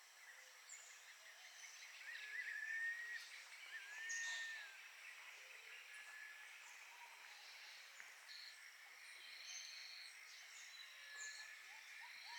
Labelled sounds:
Western Striolated Puffbird (Nystalus obamai)
- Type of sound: call